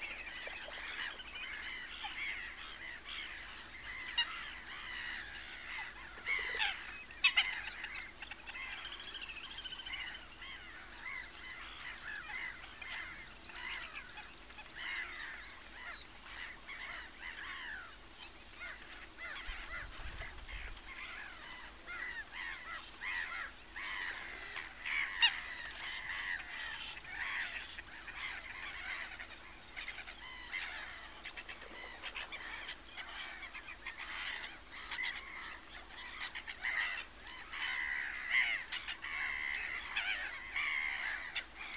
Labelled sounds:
Black-headed Gull (Chroicocephalus ridibundus)